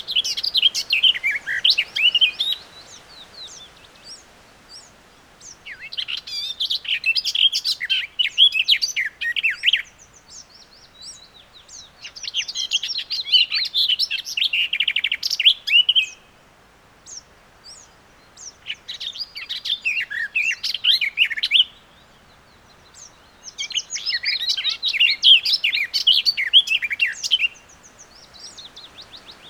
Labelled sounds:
Garden Warbler (Sylvia borin)